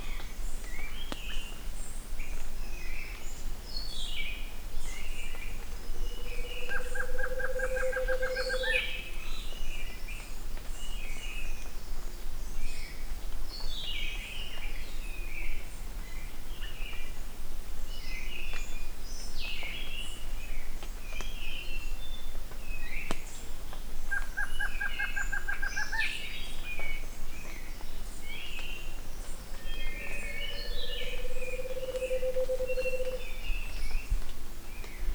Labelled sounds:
Black-crowned Antshrike (Thamnophilus atrinucha)
- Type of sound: song
- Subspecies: atrinucha
- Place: Distrito Metropolitano de Quito, Pichincha, Parroquia Nanegalito, Nueva Granada, Hacienda Los Yumbos, Ecuador
- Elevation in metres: 1600
- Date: 2023-11-11 07:18